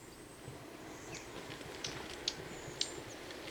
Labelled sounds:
Red-breasted Flycatcher (Ficedula parva)
- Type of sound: alarm call, call
- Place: Ouessant, Finistère, Bretagne, France
- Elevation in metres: 30
- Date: 2017-10-30 10:00